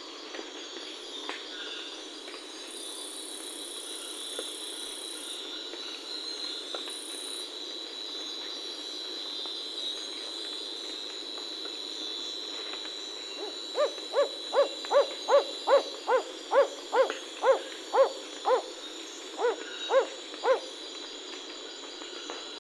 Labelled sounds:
Long-tailed Potoo (Nyctibius aethereus)
- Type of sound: call